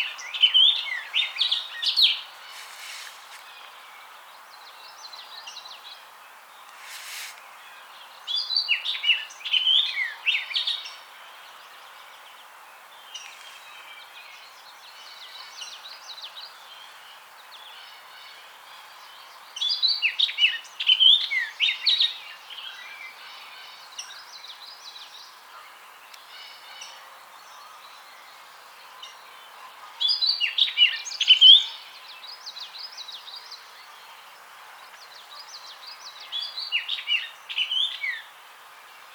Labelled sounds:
Orchard Oriole (Icterus spurius)
- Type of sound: song